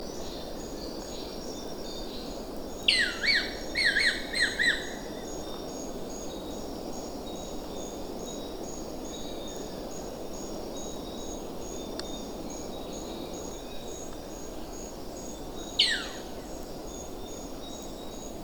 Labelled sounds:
Buff-throated Woodcreeper (Xiphorhynchus guttatus)
- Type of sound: call
- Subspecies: guttatoides
- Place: Tabajos tracks, Sao Gabriel da Cachoeira, Amazonas, Brazil
- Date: 2006-07-22 06:00
- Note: ID certainty 90%. (Archiv. tape 393 side A track 3 seq. A)